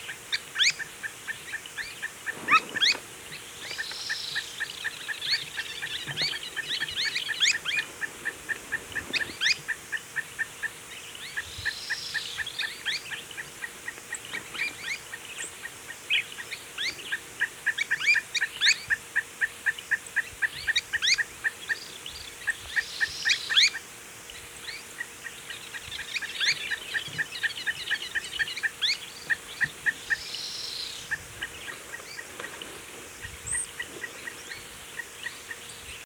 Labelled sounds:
Blackish Tapaculo (Scytalopus latrans)